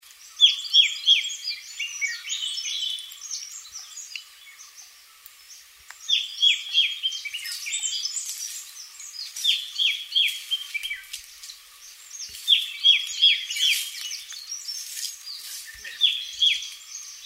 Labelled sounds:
Square-tailed Bulbul (Hypsipetes ganeesa)
- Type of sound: call, song
- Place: Mhadei Wildlife Sanctuary (near Surla), North Goa, Goa, India
- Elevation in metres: 750
- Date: 2017-02-12 14:00